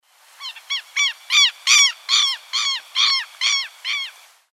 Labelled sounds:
Southern Lapwing (Vanellus chilensis)
- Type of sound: song
- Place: Acambuco, Tartagal, Salta, Argentina
- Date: 2005-03-24